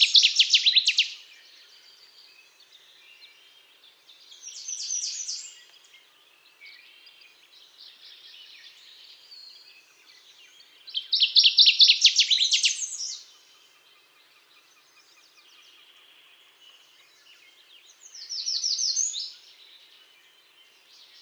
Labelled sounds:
Northern Waterthrush (Parkesia noveboracensis)
- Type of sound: song